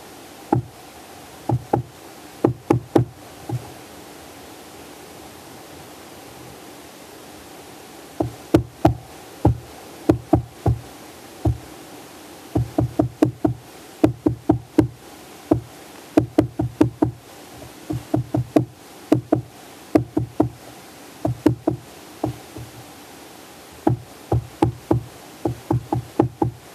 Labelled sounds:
Black Woodpecker (Dryocopus martius)
- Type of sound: drumming